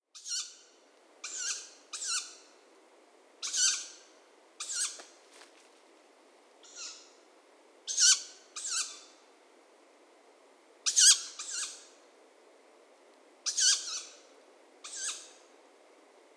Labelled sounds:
Tawny Owl (Strix aluco)
- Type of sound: begging call
- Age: juvenile
- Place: Gmina Wyry (near Wyry), Powiat mikołowski, śląskie, Poland
- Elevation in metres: 260
- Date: 2020-05-26 22:35
- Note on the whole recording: The same birds as XC562445. Mixed forest, probably 3 juveniles, high pass filter 300 Hz 48 dB, ZOOM H1n